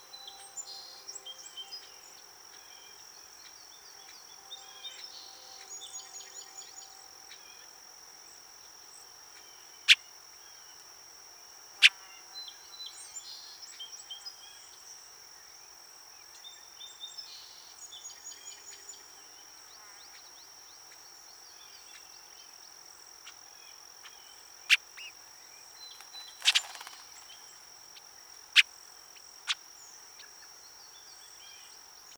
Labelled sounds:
Orchard Oriole (Icterus spurius)